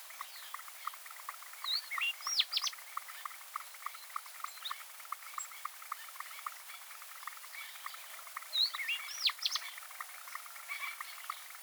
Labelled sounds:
Happy Wren (Pheugopedius felix)
- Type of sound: song
- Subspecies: sonorae
- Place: Privanzas Los Mochis Ahome, Sinaloa, Mexico
- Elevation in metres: 10
- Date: 2019-08-10 08:00
- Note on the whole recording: moto g5 plus en app Recforge II y bowl de aluminio